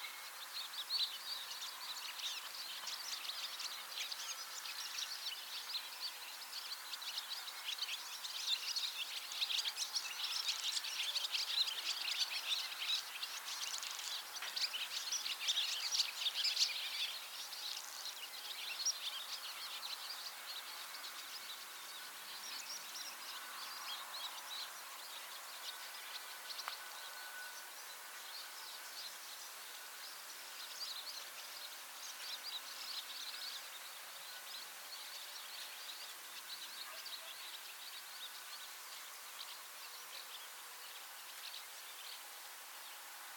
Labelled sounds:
Barn Swallow (Hirundo rustica)